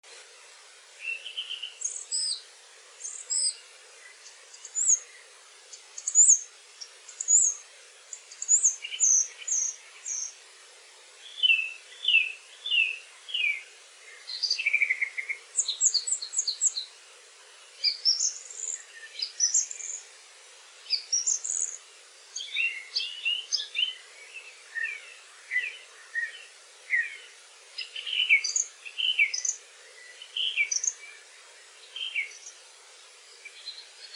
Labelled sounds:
Song Thrush (Turdus philomelos)
- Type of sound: song
- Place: augsburg-siebentischwald-ehem. behringer hof, Germany
- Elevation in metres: 500
- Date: 2017-04-06 19:00
- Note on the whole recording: "evening song" -- in mixed forest - sound was trapped ..habi:INslehe-rand --- song-"often heard in the evening" --{it is usual type of Song thrush song} --- e.g. here a ST-"subsong" XC255823 ...see also the discussion